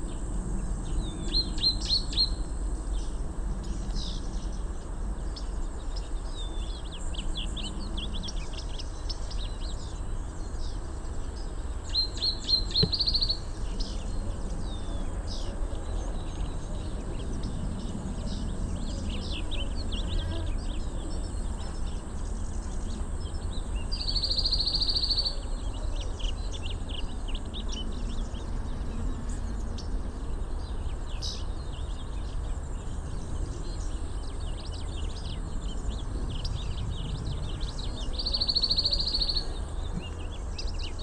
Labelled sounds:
Canyon Towhee (Melozone fusca)
- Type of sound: song